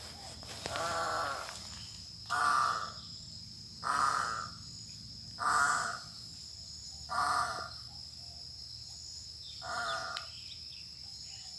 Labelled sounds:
Great Egret (Ardea alba)
- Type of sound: call
- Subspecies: modesta
- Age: adult
- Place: Holmes, Darwin Municipality, Northern Territory, Australia
- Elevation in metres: 10
- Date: 2022-08-14 07:49